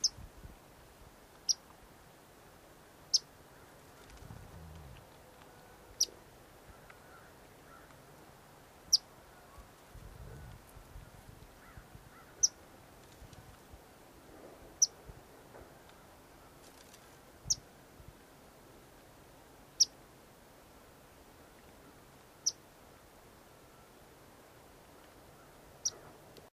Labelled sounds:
Swamp Sparrow (Melospiza georgiana)
- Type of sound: alarm call